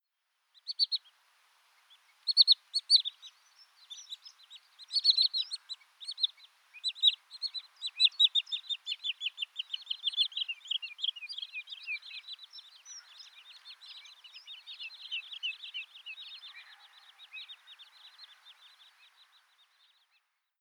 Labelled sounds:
Wood Sandpiper (Tringa glareola)
- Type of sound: flight call
- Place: Westenschouwen, Schouwen-Duiveland, Zeeland, Netherlands
- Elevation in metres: 10
- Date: 2021-06-28 07:07
- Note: Migrating flock of 13 birds